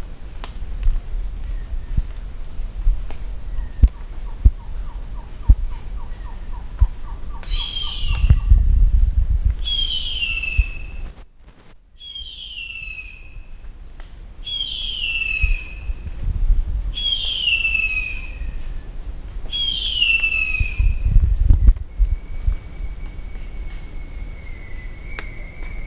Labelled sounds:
Harpy Eagle (Harpia harpyja)
- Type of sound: song